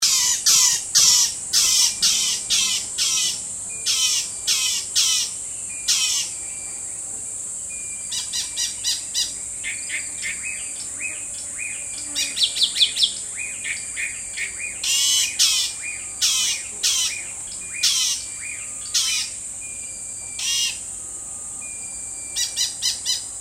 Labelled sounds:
Fork-tailed Drongo (Dicrurus adsimilis)
- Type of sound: song
- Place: Chiredzi, Masvingo Province, Zimbabwe
- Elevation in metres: 300
- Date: 2019-12-02 04:30
- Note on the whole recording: Dawn song sequence by Drongo calling from a massive baobab tree next to the chalet. at 1.27 an elephant rumbles. This is part of a 17 minute sequence which can be made available to anyone interested